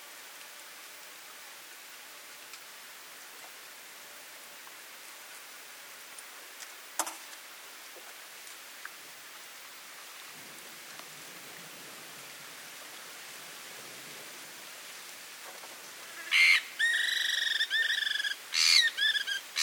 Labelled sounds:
Swainson's Flycatcher (Myiarchus swainsoni)
- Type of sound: call